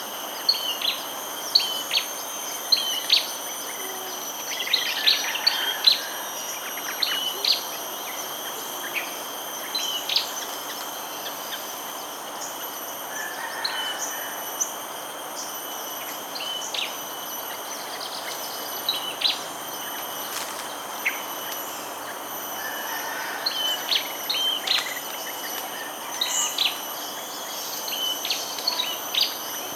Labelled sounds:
Ashy Tailorbird (Orthotomus ruficeps)
- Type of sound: song
- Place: Singapore Botanic Gardens, Singapore
- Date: 2021-12-15 07:59